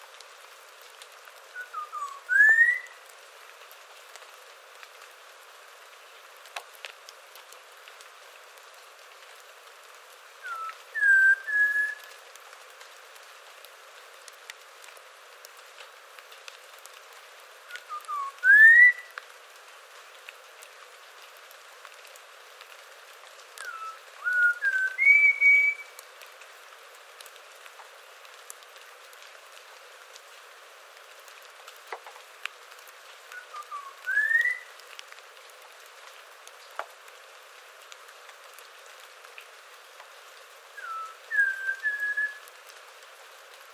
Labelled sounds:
Greater Ground Robin (Amalocichla sclateriana)
- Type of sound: song
- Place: Near Yabogema, Ibele trail, Papua, Indonesia
- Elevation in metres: 2900
- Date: 2017-09-29 07:30